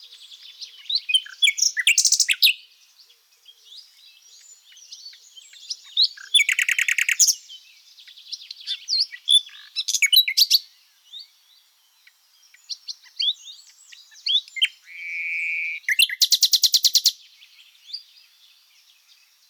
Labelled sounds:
Common Nightingale (Luscinia megarhynchos)
- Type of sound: song